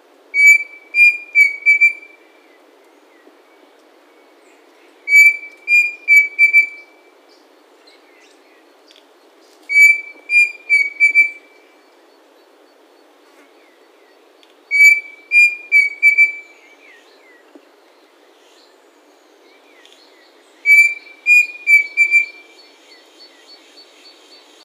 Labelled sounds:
Pavonine Cuckoo (Dromococcyx pavoninus)
- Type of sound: song